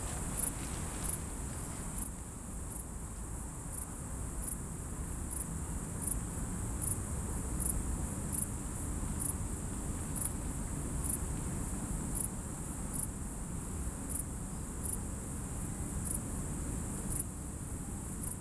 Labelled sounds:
Dark Bush-cricket (Pholidoptera griseoaptera)
- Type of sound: calling song
- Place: Cheboksary, Gorod Cheboksary, Chuvashia, Russian Federation
- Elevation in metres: 140
- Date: 2023-08-15 20:30